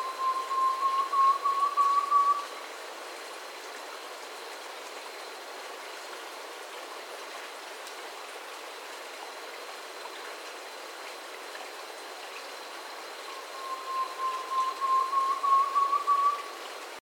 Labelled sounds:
Tepui Antpitta (Myrmothera simplex)
- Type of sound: song